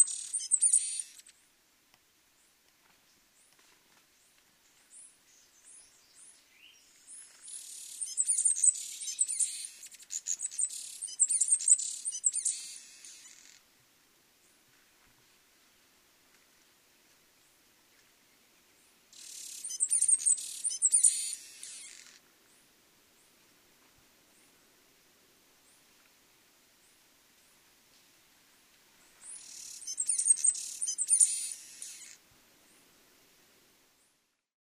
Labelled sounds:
Slaty Finch (Haplospiza rustica)
- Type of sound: song